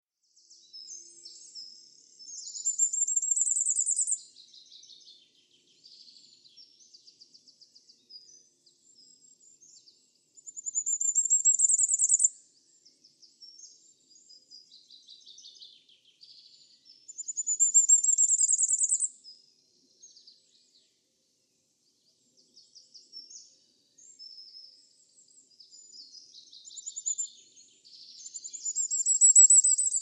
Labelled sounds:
Common Firecrest (Regulus ignicapilla)